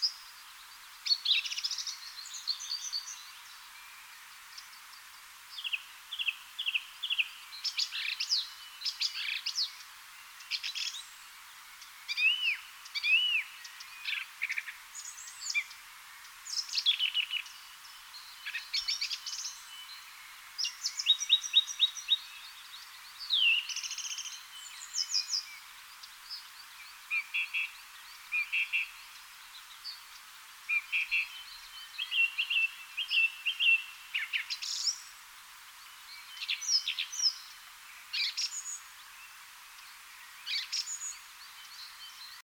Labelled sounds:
Song Thrush (Turdus philomelos)
- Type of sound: song